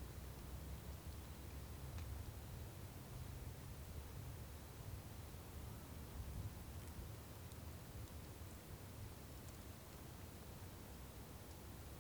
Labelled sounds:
Tawny Owl (Strix aluco)